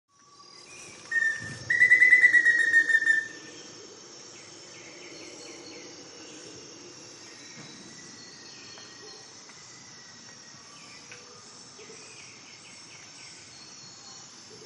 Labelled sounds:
Black-faced Antthrush (Formicarius analis)
- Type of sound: song
- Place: Explorer's Inn, Tambopata, Peru
- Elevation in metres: 100
- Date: 2007-02-26 05:00